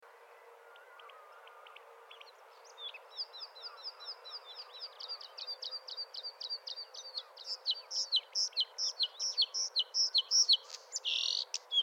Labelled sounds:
Bluethroat (Luscinia svecica)
- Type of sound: song
- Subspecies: cyanecula
- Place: Dune reserve near Castricum, Noord-Holland, Netherlands
- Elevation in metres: 0
- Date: 2009-04-16 19:42
- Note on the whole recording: Skilfull imitators as they are, this male imitates, amongst others, Coturnix coturnix, Troglodytes troglodytes and Parus major